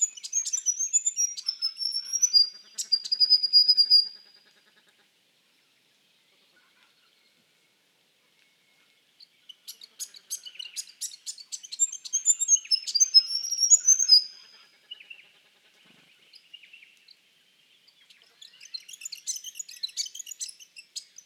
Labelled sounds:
Grey Fantail (Rhipidura albiscapa)